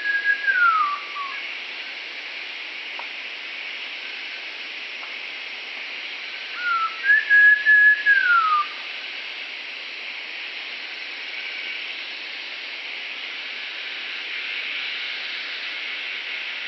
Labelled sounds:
Black-throated Wren-Babbler (Turdinus atrigularis)
- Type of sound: song